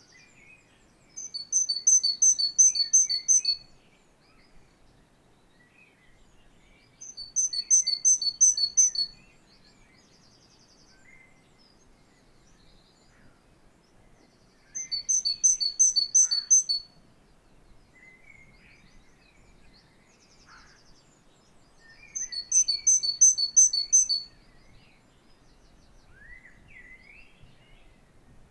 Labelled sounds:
Great Tit (Parus major)
- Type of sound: song